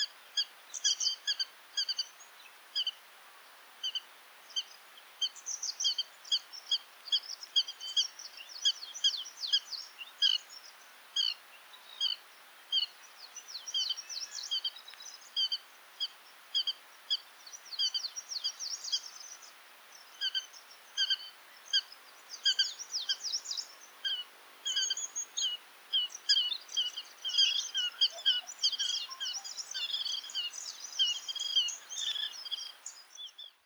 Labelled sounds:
Small Pratincole (Glareola lactea)
- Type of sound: call